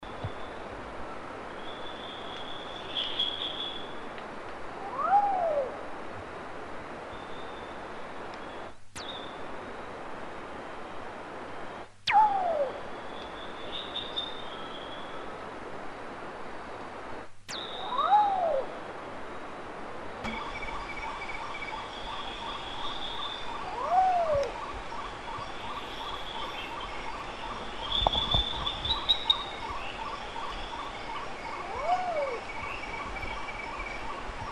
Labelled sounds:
Long-tailed Potoo (Nyctibius aethereus)
- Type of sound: song
- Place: Reserva Ecológica de Guapiaçu, RJ, Brazil
- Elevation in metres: 570
- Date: 2006-08-28 06:00
- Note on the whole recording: response to playback [Unfortuately some calls cut off due to voice-operated recording by mistake]